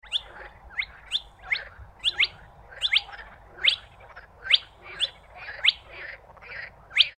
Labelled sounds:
Spotted Crake (Porzana porzana)
- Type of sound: song
- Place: Gentbrugse Meersen (north), Gent, Oost-Vlaanderen, Belgium
- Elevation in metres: 0
- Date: 2016-07-06